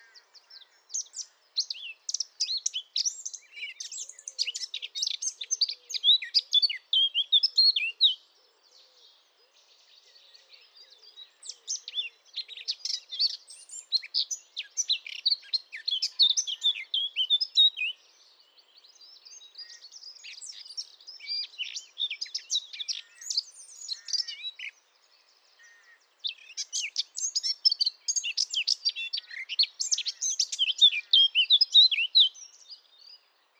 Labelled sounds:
Eurasian Blackcap (Sylvia atricapilla)
- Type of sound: song
- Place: Arrondissement de Nantes (near Thouaré-sur-Loire), Loire-Atlantique, Pays de la Loire, La Sauterelle, France
- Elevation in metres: 10
- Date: 2022-05-06 07:10